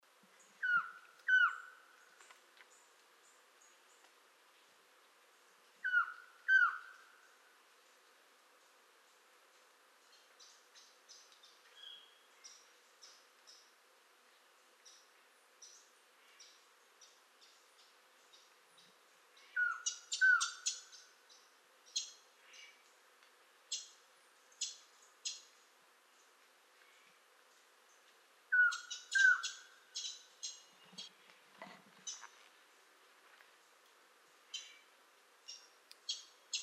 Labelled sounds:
Collared Trogon (Trogon collaris)
- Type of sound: song
- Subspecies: puella
- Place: Campamento El Triunfo, Chiapas, Mexico
- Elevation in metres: 2000
- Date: 2015-03-25 10:17